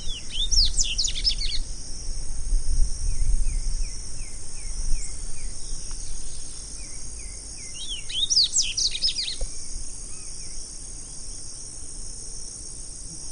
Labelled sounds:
Double-collared Seedeater (Sporophila caerulescens)
- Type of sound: song